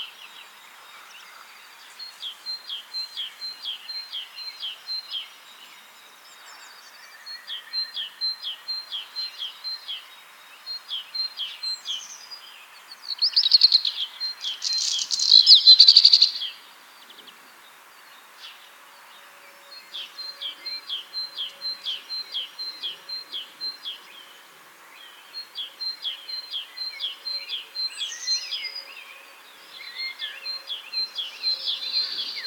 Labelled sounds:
Black Redstart (Phoenicurus ochruros)
- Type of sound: song